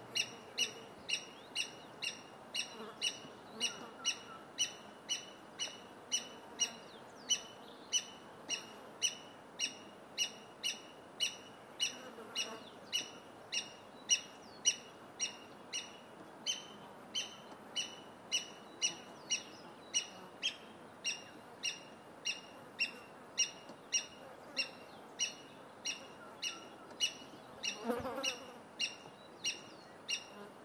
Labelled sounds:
Crowned Hornbill (Lophoceros alboterminatus)
- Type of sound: call